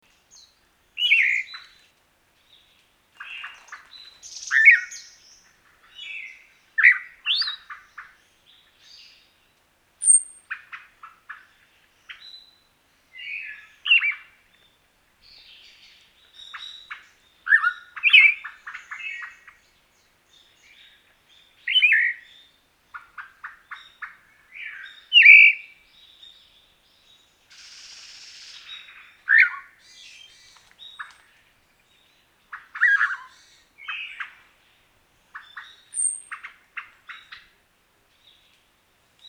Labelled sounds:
Amami Thrush (Zoothera major)
- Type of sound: call, song
- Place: Yuwandake, Amami-Oshima, Kagoshima Prefecture, Japan
- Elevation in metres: 550
- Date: 2013-12-12 07:30
- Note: song and one call from the same bird as in XC191077, in response to playback